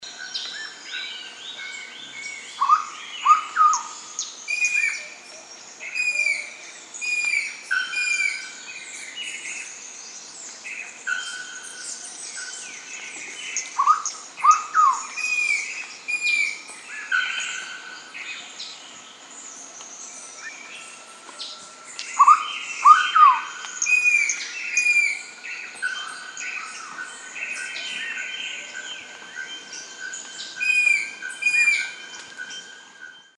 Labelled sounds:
Yellow-browed Woodpecker (Piculus aurulentus)
- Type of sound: song
- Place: Serra do Mar State Park. Santa Virgínia, Brazil
- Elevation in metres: 900
- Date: 2001-08-28 08:08
- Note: Rio Ipiranga trail. Montane forest